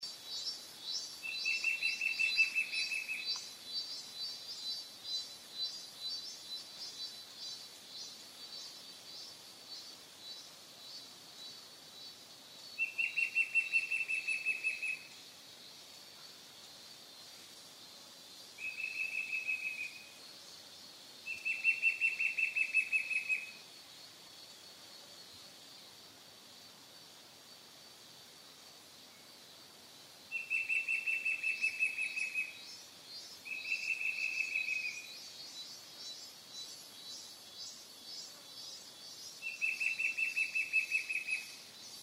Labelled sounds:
East Amazonian Fire-eye (Pyriglena leuconota)
- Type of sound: song
- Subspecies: pernambucensis
- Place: Estação Ecológica de Murici, Alagoas, Brazil
- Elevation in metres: 110
- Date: 2015-11-26 07:30